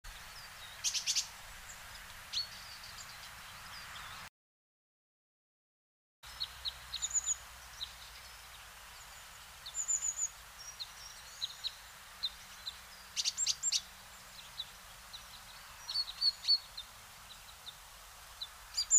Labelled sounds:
Great Tit (Parus major)
- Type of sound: call
- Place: refugio de la serpiente, estepa, Sevilla, Andalucía, Spain
- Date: 2015-12-21